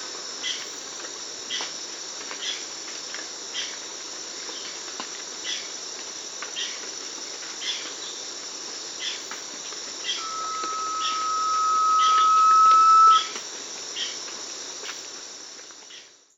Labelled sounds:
Black-crowned Pitta (Erythropitta ussheri)
- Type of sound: song